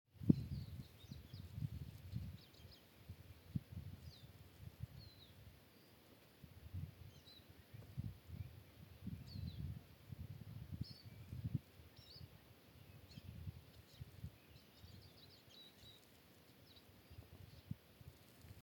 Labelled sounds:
Eurasian Siskin (Spinus spinus)
- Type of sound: call, song
- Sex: female
- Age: adult
- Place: San Giovanni in Fiore, Province of Cosenza, Calabria, Italy
- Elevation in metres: 1200
- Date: 2023-02-03 15:11